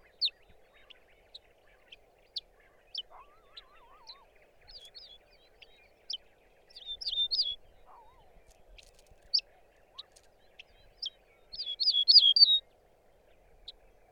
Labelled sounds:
Ortolan Bunting (Emberiza hortulana)